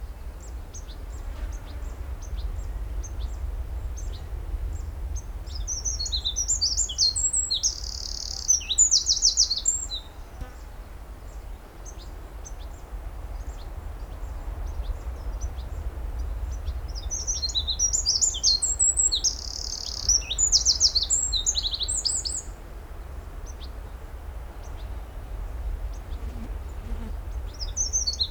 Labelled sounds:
Eurasian Wren (Troglodytes troglodytes)
- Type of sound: song